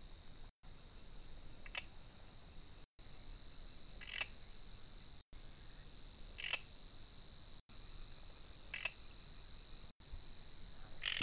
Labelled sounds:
Baillon's Crake (Zapornia pusilla)
- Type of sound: call